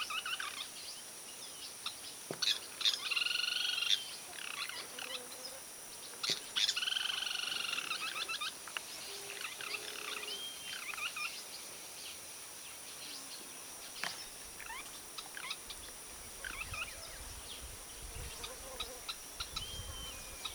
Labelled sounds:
Dark-breasted Spinetail (Synallaxis albigularis)